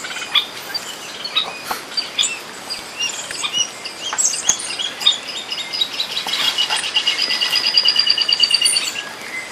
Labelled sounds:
Crescent-chested Puffbird (Malacoptila striata)
- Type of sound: song
- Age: adult
- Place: Tremembé, São Paulo, Brazil
- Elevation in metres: 700
- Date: 2021-09-22 16:27